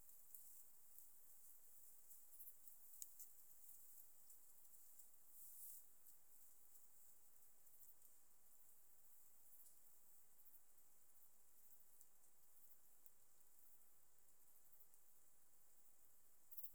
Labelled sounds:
Dark Bush-cricket (Pholidoptera griseoaptera)
- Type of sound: calling song